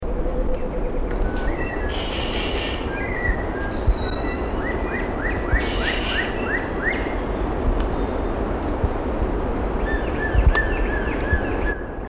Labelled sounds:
Inca Jay (Cyanocorax yncas)
- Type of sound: call
- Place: Bombuscaro, Podocarpus, Ecuador
- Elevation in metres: 1000
- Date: 2005-04-24 15:00